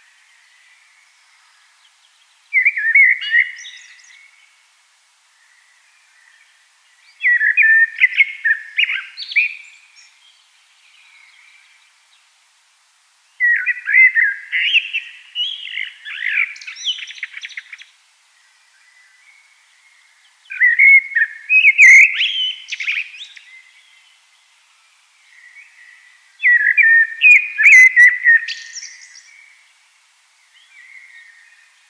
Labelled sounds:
Common Blackbird (Turdus merula)
- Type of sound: song